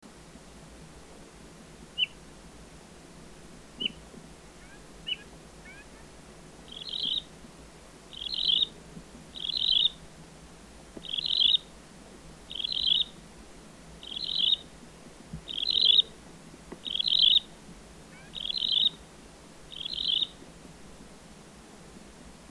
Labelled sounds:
Desert Lark (Ammomanes deserti)
- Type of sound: song
- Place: Tata, Guelmim-Es Semara, Morocco
- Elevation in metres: 550
- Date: 2000-03-07 15:00